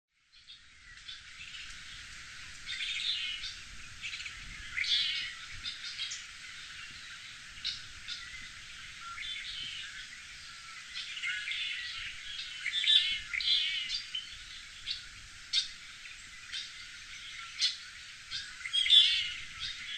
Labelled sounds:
Red-winged Blackbird (Agelaius phoeniceus)
- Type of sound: call
- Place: La Paz, El Salvador
- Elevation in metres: 10
- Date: 2013-12-11 11:00